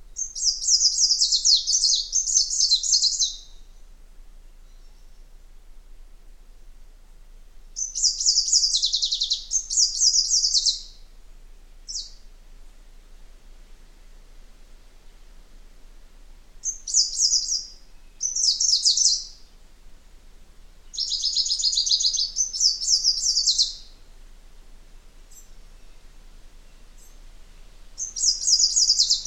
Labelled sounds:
Greenish Warbler (Phylloscopus trochiloides)
- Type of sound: song